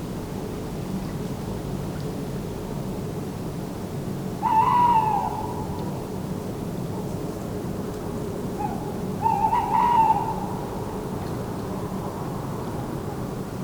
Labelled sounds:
Tawny Owl (Strix aluco)